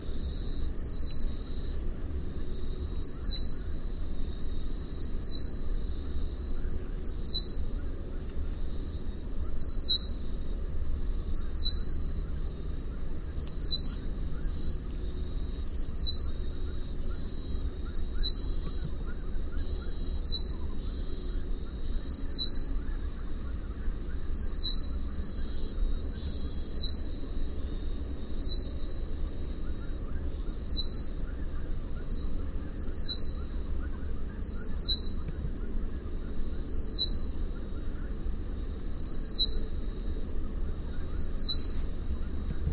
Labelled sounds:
Spot-tailed Nightjar (Hydropsalis maculicaudus)
- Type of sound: song
- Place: Minatitlan, refineria de SAnta Alejandrina, Veracruz, Mexico
- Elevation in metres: 40
- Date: 2016-04-07 19:30